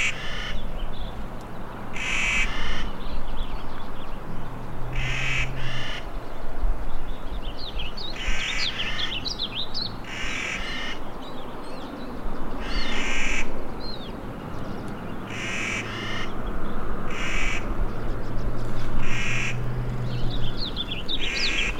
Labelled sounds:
Clark's Nutcracker (Nucifraga columbiana)
- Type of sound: call